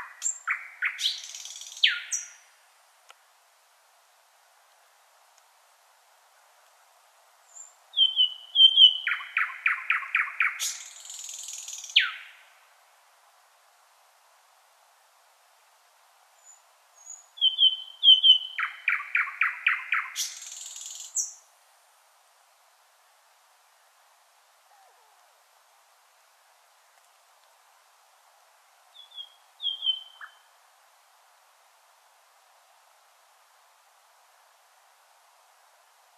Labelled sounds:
Thrush Nightingale (Luscinia luscinia)
- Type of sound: song